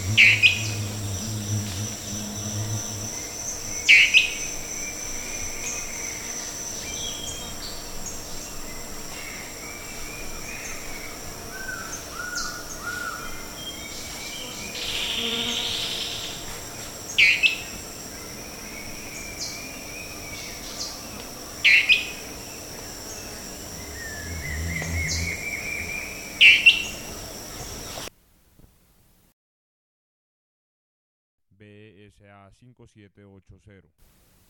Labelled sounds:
Dwarf Tyrant-Manakin (Tyranneutes stolzmanni)